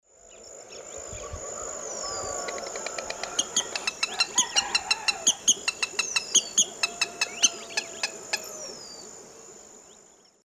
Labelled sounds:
Purple Gallinule (Porphyrio martinica)
- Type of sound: alarm calls (?)
- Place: Manabí: La Segua marsh (Chone lakes), Ecuador
- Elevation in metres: 20